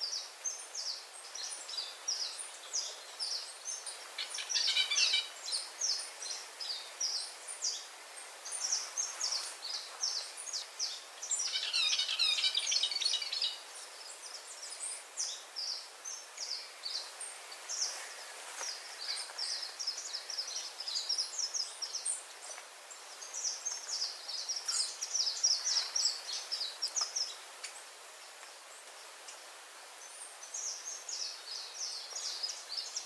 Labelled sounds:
Scarlet-bellied Mountain Tanager (Anisognathus igniventris)
- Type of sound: song